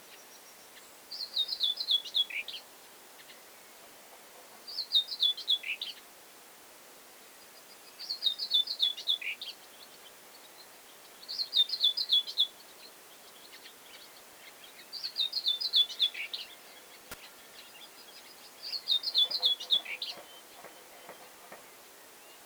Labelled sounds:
Common Whitethroat (Curruca communis)
- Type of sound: song